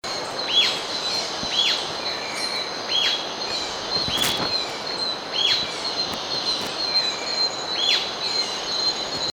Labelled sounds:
Rufous-tailed Jacamar (Galbula ruficauda)
- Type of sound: call
- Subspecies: melanogenia
- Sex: male
- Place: Arenal Observatory Lodge, Fortuna, Costa Rica
- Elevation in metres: 750
- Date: 2019-07-16 07:00